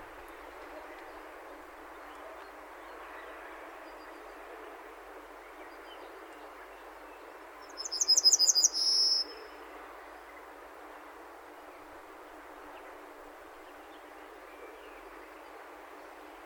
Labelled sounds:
Yellowhammer (Emberiza citrinella)
- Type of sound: song